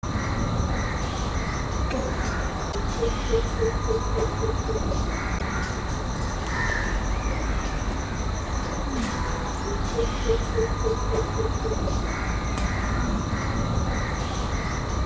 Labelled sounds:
Greater Coucal (Centropus sinensis)
- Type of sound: song
- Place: Bardez (near Calangute), North Goa, Goa, India
- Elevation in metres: 10
- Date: 2013-12-09 05:30